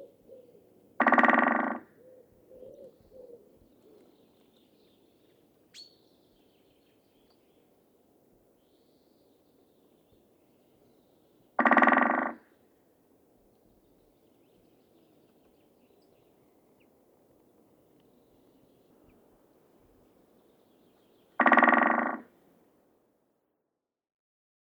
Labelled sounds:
Great Spotted Woodpecker (Dendrocopos major)
- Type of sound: drumming